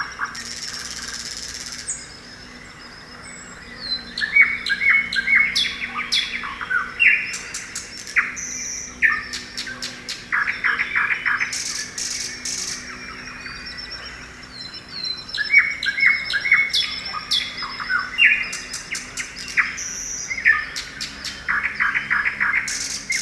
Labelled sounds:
Thrush Nightingale (Luscinia luscinia)
- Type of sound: song